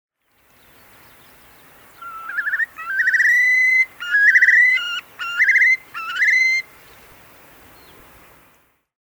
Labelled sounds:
Hudsonian Whimbrel (Numenius hudsonicus)
- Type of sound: call
- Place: Tijuana Slough NWR, trail from south end of 5th street, Imperial Beach, California, United States
- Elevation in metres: 0
- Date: 2021-03-21 07:05